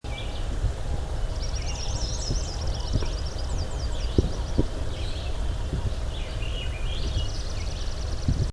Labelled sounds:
Black-billed Cuckoo (Coccyzus erythropthalmus)
- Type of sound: call
- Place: Wood Buffalo (near Fort McMurray), Division No. 16, Alberta, Canada
- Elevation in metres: 260
- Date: 2014-06-23 05:00